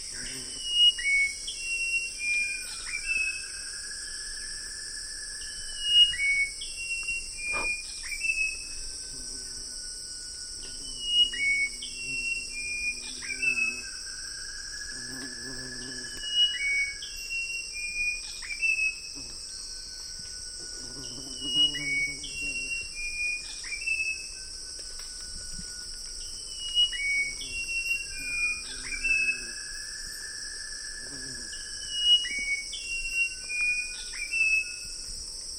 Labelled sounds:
Rusty Mouse-warbler (Origma murina)
- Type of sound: song